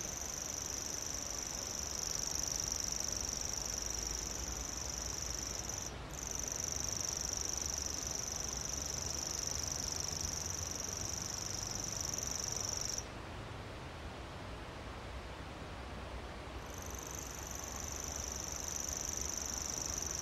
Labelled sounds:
Common Grasshopper Warbler (Locustella naevia)
- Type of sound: song